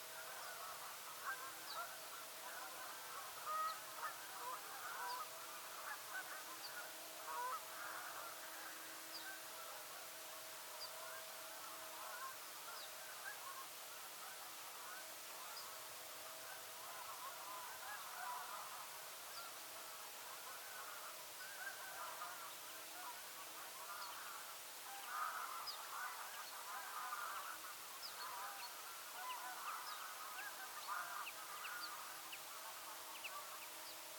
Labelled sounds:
Ortolan Bunting (Emberiza hortulana)
- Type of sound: flight call
- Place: Essen, Antwerpen, Vlaanderen, Belgium
- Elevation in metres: 30
- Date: 2018-09-08 07:30